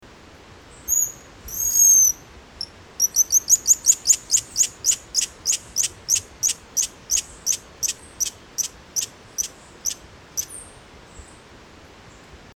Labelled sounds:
Black-streaked Puffbird (Malacoptila fulvogularis)
- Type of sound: call
- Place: La Guatemala, along the Rio Zuñag, Tungurahua, Ecuador
- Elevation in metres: 1250
- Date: 2010-08-05 08:50